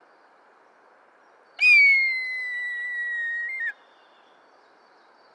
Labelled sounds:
Red Kite (Milvus milvus)
- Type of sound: call
- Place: Gateshead, England, United Kingdom
- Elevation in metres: 30
- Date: 2010-04-03 07:30